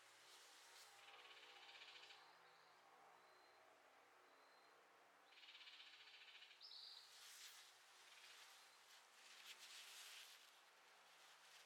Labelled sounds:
Tropical Kingbird (Tyrannus melancholicus)
- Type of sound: Dawn song